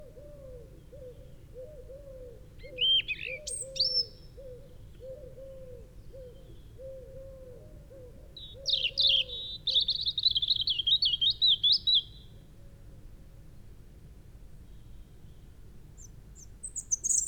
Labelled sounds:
European Robin (Erithacus rubecula)
- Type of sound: song
- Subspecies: melophilus
- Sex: male
- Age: adult
- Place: Ryedale District (near Helperthorpe), North Yorkshire, England, United Kingdom
- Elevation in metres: 80
- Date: 2021-01-24 07:26